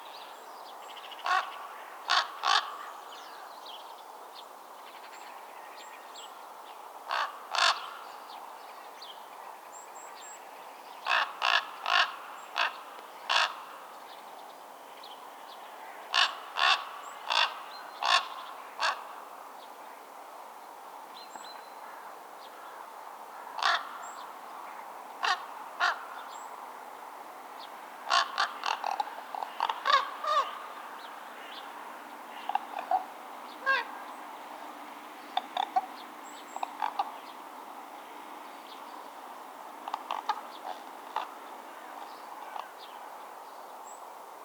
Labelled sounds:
Northern Raven (Corvus corax)
- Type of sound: call
- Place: Rankweil (near Meiningen), Feldkirch, Vorarlberg, Austria
- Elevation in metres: 420
- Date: 2021-03-07 09:00
- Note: one bird on a tree